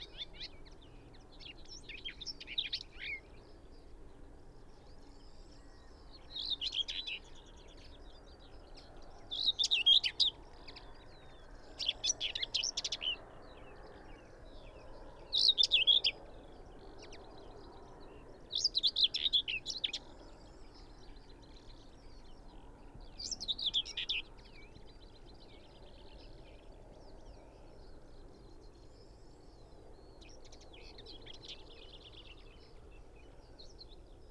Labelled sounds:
Common Whitethroat (Curruca communis)
- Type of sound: song